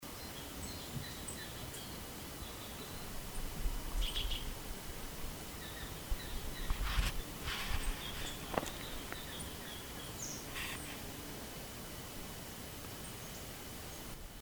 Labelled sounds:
Greater Scythebill (Drymotoxeres pucheranii)
- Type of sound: call
- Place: Farallones de Medina (Cundinamarca), Colombia
- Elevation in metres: 1900
- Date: 2011-02-06